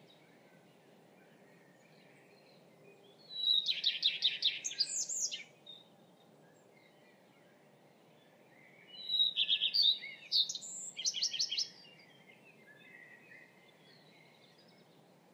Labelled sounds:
Common Redstart (Phoenicurus phoenicurus)
- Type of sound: song